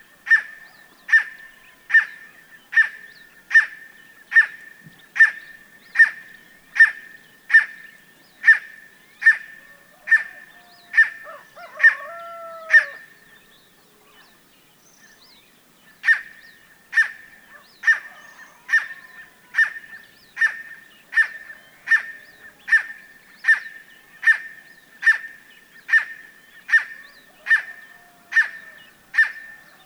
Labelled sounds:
Scarlet-throated Tanager (Compsothraupis loricata)
- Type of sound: chamado